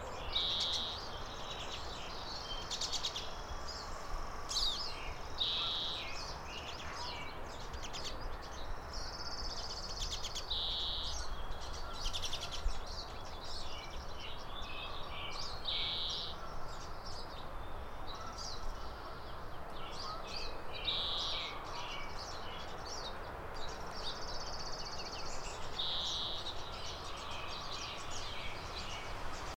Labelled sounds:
Pine Siskin (Spinus pinus)
- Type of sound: song